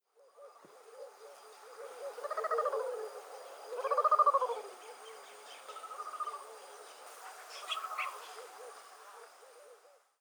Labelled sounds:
Mourning Collared Dove (Streptopelia decipiens)
- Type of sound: song
- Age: adult
- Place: Lamin, Kombo North, West Coast Region, Gambia
- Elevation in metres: 0
- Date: 2021-11-21 10:04